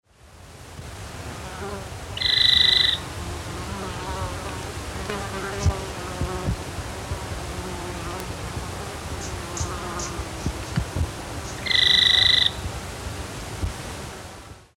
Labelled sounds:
Loja Tapaculo (Scytalopus androstictus)
- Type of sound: call
- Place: Zamora-Chinchipe: e-slope Cerro Toledo, Ecuador
- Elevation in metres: 3150
- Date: 1996-02-21 10:20
- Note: Tape ref. CXXXIA 3-7